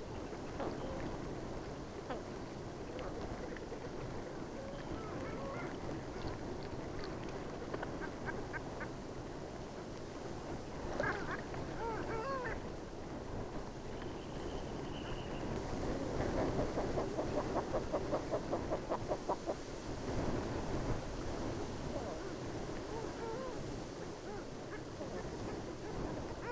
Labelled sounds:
King Eider (Somateria spectabilis)
- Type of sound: call